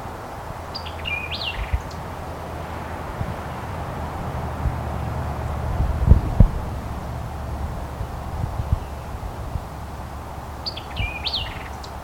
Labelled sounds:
White-eyed Vireo (Vireo griseus)
- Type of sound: song